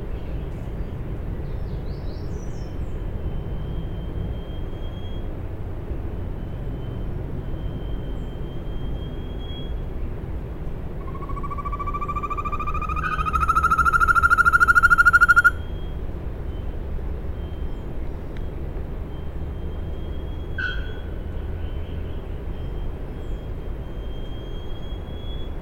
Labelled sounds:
Rufous-tailed Antthrush (Chamaeza ruficauda)